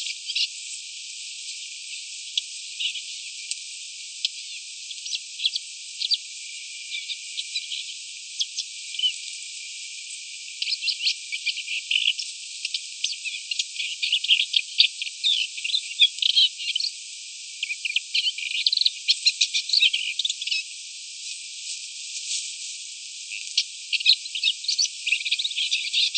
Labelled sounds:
Moustached Warbler (Acrocephalus melanopogon)
- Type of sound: song